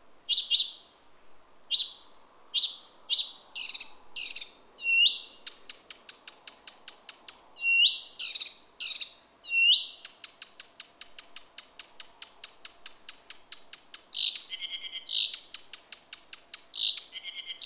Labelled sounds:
Blyth's Reed Warbler (Acrocephalus dumetorum)